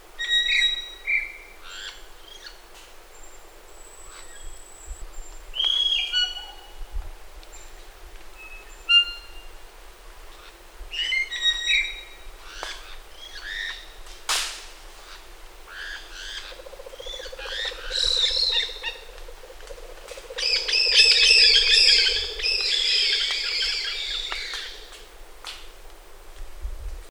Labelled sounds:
White-bellied Parrot (Pionites leucogaster)
- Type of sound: song